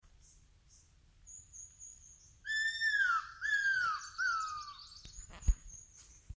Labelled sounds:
Cuckoo Roller (Leptosomus discolor)
- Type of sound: call
- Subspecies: discolor
- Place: Alaotra-Mangoro, Toamasina Province, Madagascar
- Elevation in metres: 931
- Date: 2017-10-11 07:40